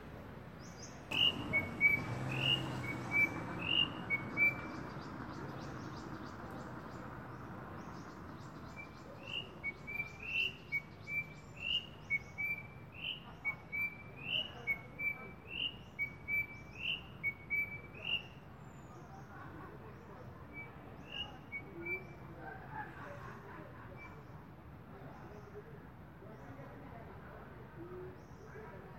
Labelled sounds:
Rüppell's Robin-Chat (Cossypha semirufa)
- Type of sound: song
- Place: Nairobi, Nairobi County, Kenya
- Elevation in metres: 1700
- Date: 2017-05-19 17:54
- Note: The bird was in the undergrowth near a fence next to the road